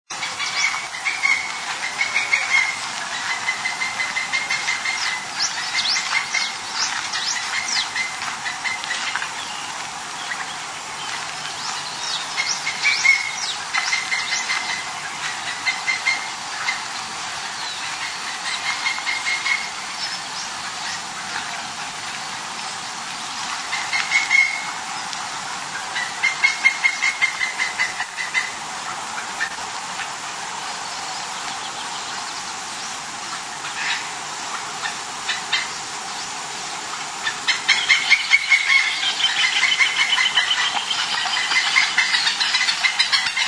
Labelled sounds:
Grey-cowled Wood Rail (Aramides cajaneus)
- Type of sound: call
- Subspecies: cajaneus
- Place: Reserva Ecológica Costanera Sur, Buenos Aires, Argentina
- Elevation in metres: 0
- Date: 2006-02-05